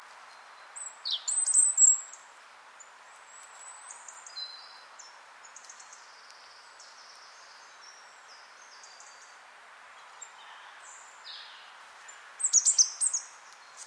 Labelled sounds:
European Robin (Erithacus rubecula)
- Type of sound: call, song
- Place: Lausanne, Lausanne, Vaud, Switzerland
- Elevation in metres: 380
- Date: 2015-12-25 11:00